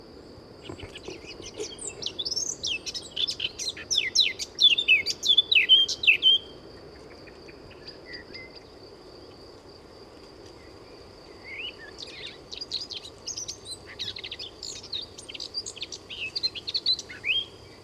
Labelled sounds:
Eurasian Blackcap (Sylvia atricapilla)
- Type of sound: song
- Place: Carolles, Manche, Normandie, France
- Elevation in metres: 60
- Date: 2021-05-15 12:00